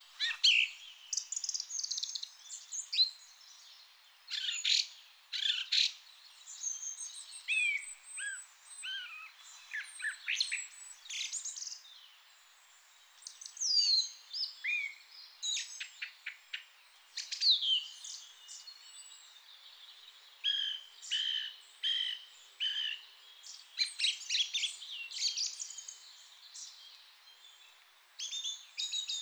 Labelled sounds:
Song Thrush (Turdus philomelos)
- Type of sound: song
- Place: F44 - LA-CHAPELLE-SUR-ERDRE, center, France
- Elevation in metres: 30
- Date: 2024-01-01 08:33